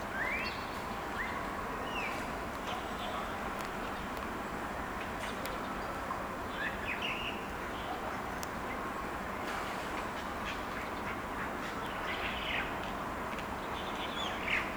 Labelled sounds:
Crested Myna (Acridotheres cristatellus)